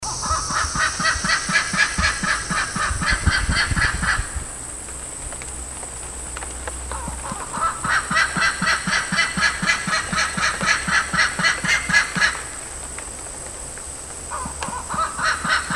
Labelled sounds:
Invisible Rail (Habroptila wallacii)
- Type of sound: song
- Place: north of Weda Resort, Central Halmahera, North Maluku (approx location), Indonesia
- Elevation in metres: 120
- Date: 2014-08-25 14:28
- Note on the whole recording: Same bird as XC193802, XC193804. The "drum beats" can clearly be heard (and seen on the sonogram) throughout the track. It almost sounds like there could be two birds present, but it was definitely a single bird